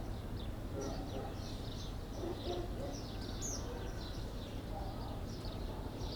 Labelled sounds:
Tree Pipit (Anthus trivialis)
- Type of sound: flight call
- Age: adult
- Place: Xylofagou, Ammochostos, Cyprus
- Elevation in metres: 50
- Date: 2024-03-17 06:06